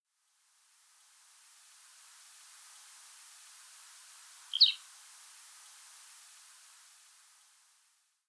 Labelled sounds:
Eurasian Skylark (Alauda arvensis)
- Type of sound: flight call
- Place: Arnhem, Arnhem, Gelderland, Netherlands
- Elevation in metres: 10
- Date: 2019-02-21 02:12